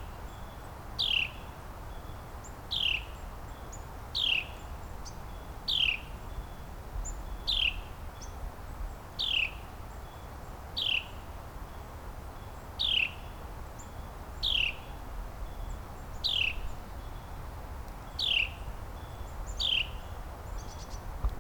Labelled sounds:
Carolina Wren (Thryothorus ludovicianus)
- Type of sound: call